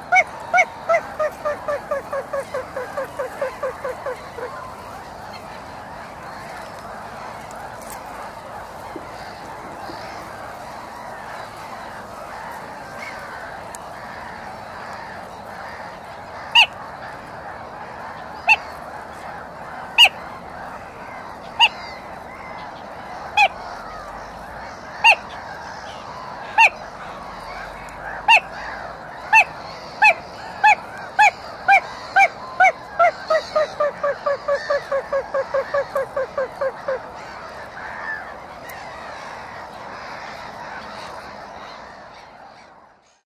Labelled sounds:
Little Crake (Zapornia parva)
- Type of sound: song